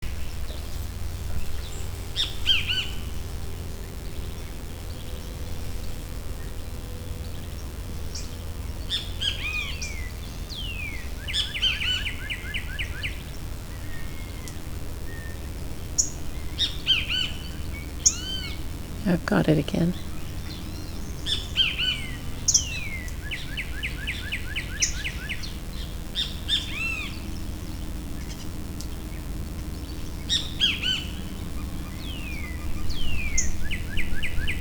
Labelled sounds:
Arctic Warbler (Phylloscopus borealis)
- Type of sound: call
- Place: Southampton, BERMUDA, United Kingdom
- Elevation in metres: 40
- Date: 2014-03-03 07:30